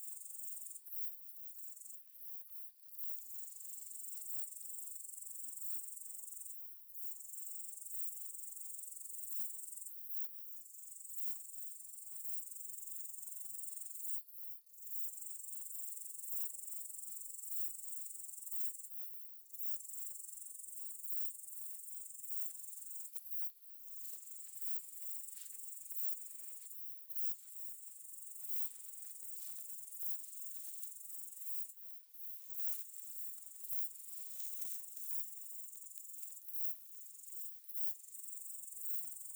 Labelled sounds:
Leptophyes boscii
- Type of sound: calling song
- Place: Arrondissement de Nice (near La Brigue), Alpes-Maritimes, Provence-Alpes-Côte d'Azur, France
- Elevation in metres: 1500
- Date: 2023-08-23 23:00